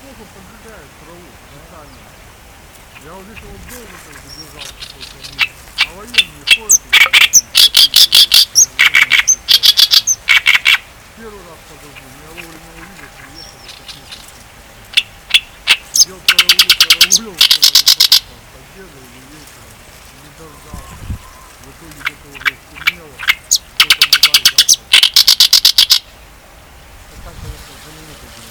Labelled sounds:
Oriental Reed Warbler (Acrocephalus orientalis)
- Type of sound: song